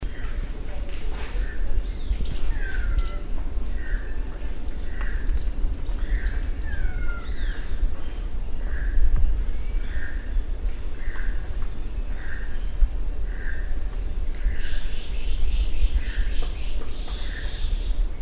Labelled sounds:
Choco Toucan (Ramphastos brevis)
- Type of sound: song
- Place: Bahía Solano, Choco, Colombia
- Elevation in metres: 70
- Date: 2012-11-22 07:00